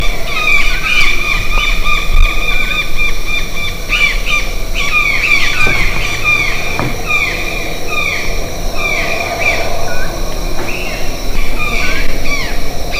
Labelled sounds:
Short-tailed Nighthawk (Lurocalis semitorquatus)
- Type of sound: call
- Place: Las Guacamayas, Chiapas, Mexico
- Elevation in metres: 155
- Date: 2010-03-28 05:35